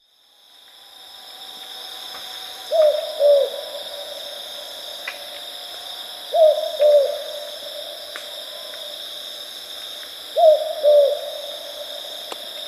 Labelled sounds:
Australian Boobook (Ninox boobook)
- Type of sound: song
- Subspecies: boobook
- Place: Dharug National Park (near Gunderman), New South Wales, Australia
- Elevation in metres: 220
- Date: 2015-03-19 19:00